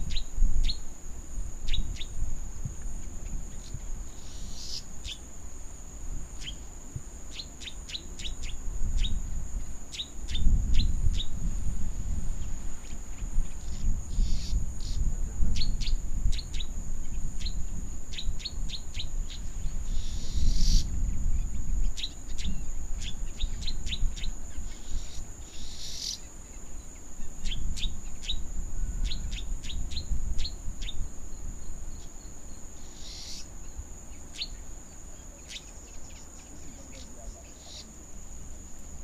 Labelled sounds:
Winding Cisticola (Cisticola marginatus)